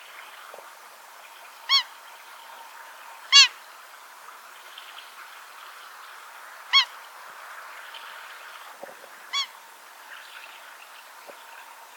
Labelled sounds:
Black-winged Stilt (Himantopus himantopus)
- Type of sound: alarm call
- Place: Hyères, Var, Provence-Alpes-Côte d'Azur, France
- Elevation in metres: 0
- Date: 2017-04-26 08:00